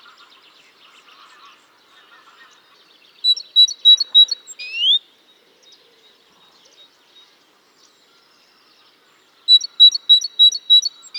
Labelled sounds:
Great Tit (Parus major)
- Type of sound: song